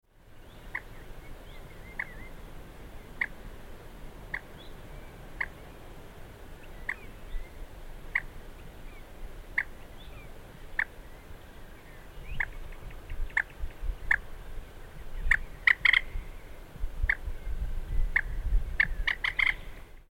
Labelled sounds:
Common Moorhen (Gallinula chloropus)
- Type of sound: song
- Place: Borgholm, Kalmar län, Sweden
- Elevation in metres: 30
- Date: 2015-05-22 20:30